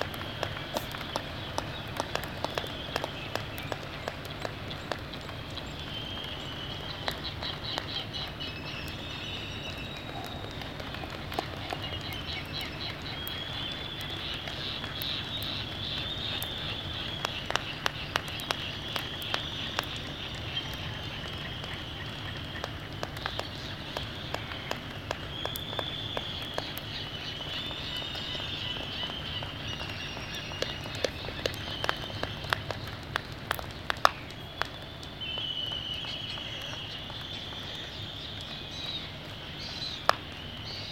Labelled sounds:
Laysan Albatross (Phoebastria immutabilis)